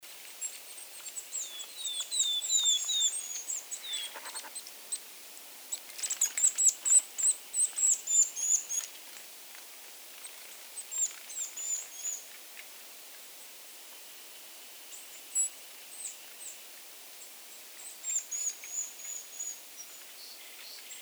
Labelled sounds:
Willow Tit (Poecile montanus)
- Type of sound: call
- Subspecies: baicalensis
- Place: Erdene, Ulaanbaatar (approx location), Mongolia
- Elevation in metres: 2000
- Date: 2019-05-20 09:27